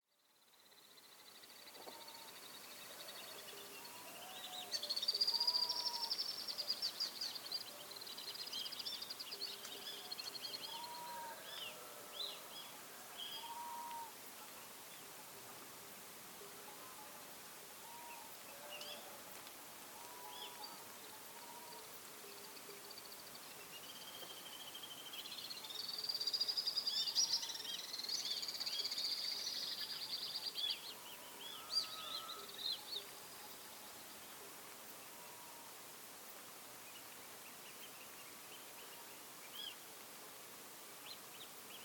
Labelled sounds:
Alpine Swift (Tachymarptis melba)
- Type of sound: flight call
- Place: Valle del Guadiato (near Obejo), Córdoba, Andalucía, Spain
- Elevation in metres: 400
- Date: 2022-08-27